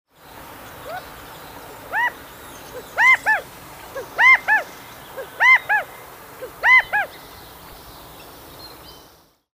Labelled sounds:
California Quail (Callipepla californica)
- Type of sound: call
- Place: Rice Canyon, Chula Vista, San Diego County, California, United States
- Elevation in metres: 90
- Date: 2019-06-19 09:36